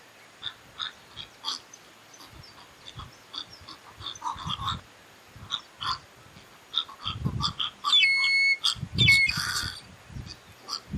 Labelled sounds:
Whistling Heron (Syrigma sibilatrix)